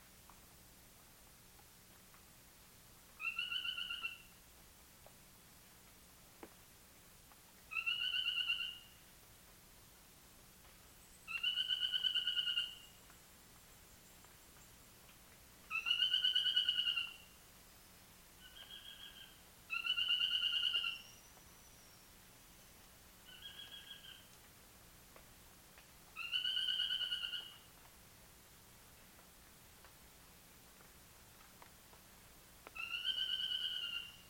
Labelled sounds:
Narino Tapaculo (Scytalopus vicinior)
- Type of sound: song